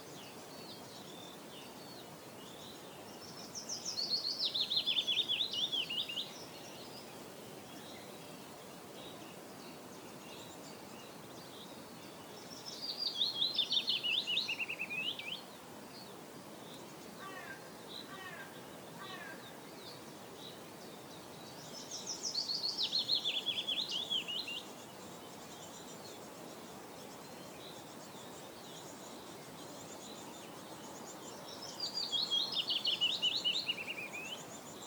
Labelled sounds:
Willow Warbler (Phylloscopus trochilus)
- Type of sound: song